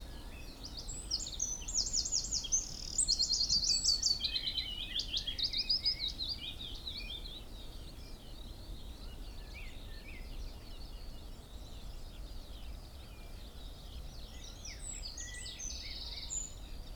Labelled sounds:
Willow Warbler (Phylloscopus trochilus)
- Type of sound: song
- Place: Ryedale District (near West Heslerton), North Yorkshire, England, United Kingdom
- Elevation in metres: 150
- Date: 2017-05-23 07:30
- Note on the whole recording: Willow warbler song ... not filtered ... open lavalier mics clipped to T bar fastened to tripod ... background noise